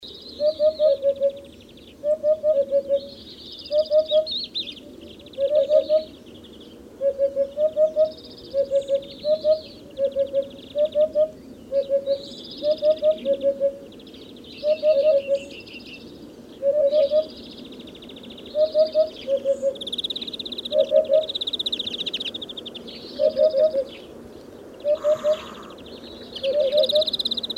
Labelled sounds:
Eurasian Hoopoe (Upupa epops)
- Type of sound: duet, song
- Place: El Soleràs, Les Garrigues, Catalunya, Spain
- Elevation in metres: 380
- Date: 2023-05-01 08:00